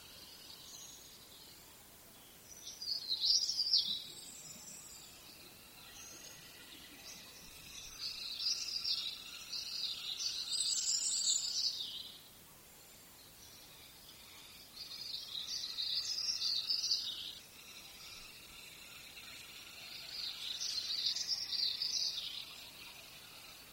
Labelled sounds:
Black-capped White-eye (Zosterops atricapilla)